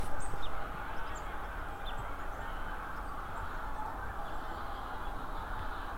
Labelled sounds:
Parrot Crossbill (Loxia pytyopsittacus)
- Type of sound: flight call
- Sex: male
- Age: adult
- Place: Degernäs, Umeå, Västerbottens län, Sweden
- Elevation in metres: 10
- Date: 2022-10-14 09:00